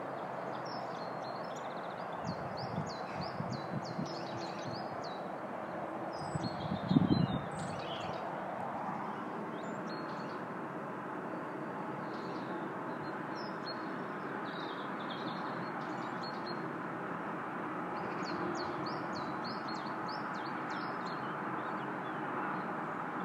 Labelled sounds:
Common Chiffchaff (Phylloscopus collybita)
- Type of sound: song
- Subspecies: unknown
- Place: Great Britain (near Oxford), Oxfordshire, England, United Kingdom
- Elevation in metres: 70
- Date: 2021-03-23 08:37